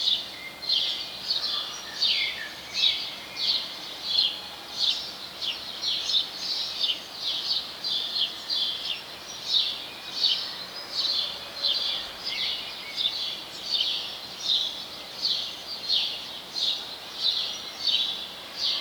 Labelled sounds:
House Sparrow (Passer domesticus)
- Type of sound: call